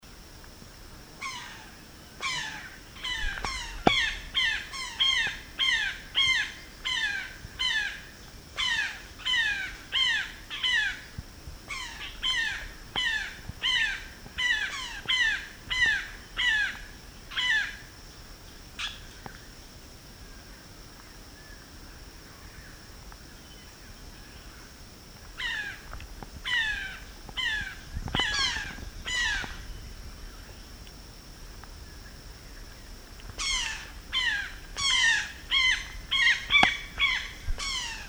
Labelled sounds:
Brown Jay (Psilorhinus morio)
- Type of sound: call
- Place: Rancho Cielito, Tamaulipas, Mexico
- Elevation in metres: 140
- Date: 1991-08-04
- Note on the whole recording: Calls from several individuals